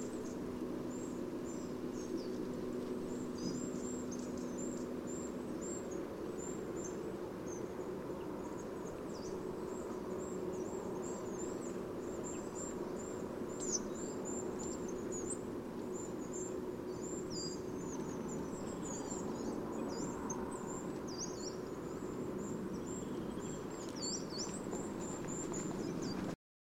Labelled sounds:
Coal Tit (Periparus ater)